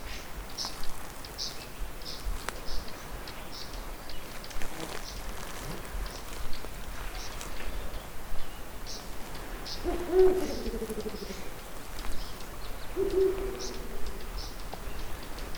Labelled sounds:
Lesser Horned Owl (Bubo magellanicus)
- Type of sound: song